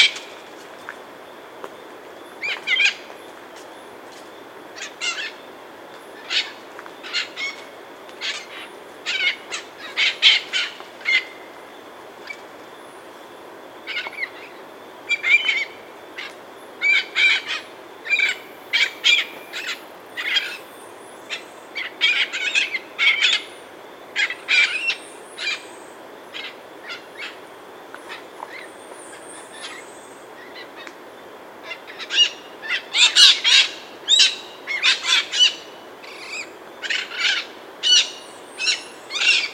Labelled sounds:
Golden-plumed Parakeet (Leptosittaca branickii)
- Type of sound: call